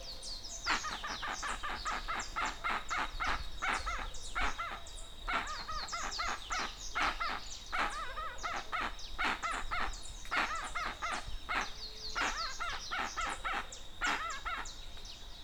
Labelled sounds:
Dusky-legged Guan (Penelope obscura)
- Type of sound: call
- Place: Reserva Biológica Municipal Poço D'Anta, Juiz de Fora, MG., Brazil
- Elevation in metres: 850
- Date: 2015-01-25 00:00